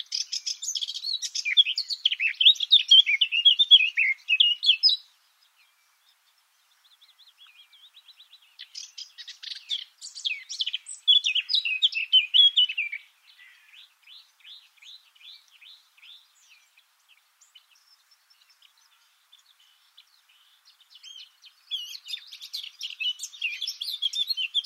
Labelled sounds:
Eurasian Blackcap (Sylvia atricapilla)
- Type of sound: song